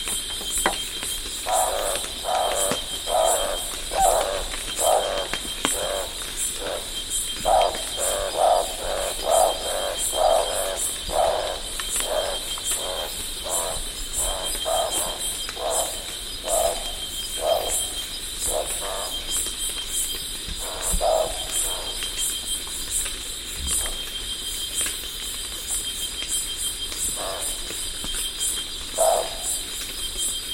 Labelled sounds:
Moluccan Scops Owl (Otus magicus)
- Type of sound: call
- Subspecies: magicus
- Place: Air Buaya, Kabupaten Buru, Maluku, Indonesia
- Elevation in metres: 1450
- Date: 2017-08-21 21:00